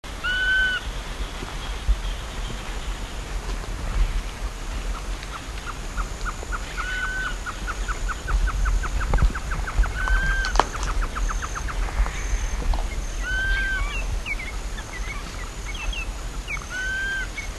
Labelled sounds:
Swainson's Flycatcher (Myiarchus swainsoni)
- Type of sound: call
- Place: General location in Beni Department, Bolivia
- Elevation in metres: 125
- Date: 1999-07-24